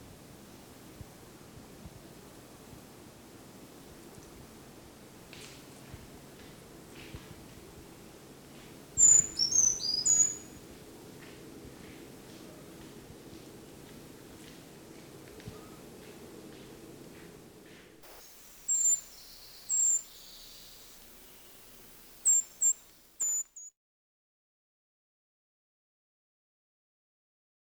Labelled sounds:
Brown Creeper (Certhia americana)
- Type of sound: song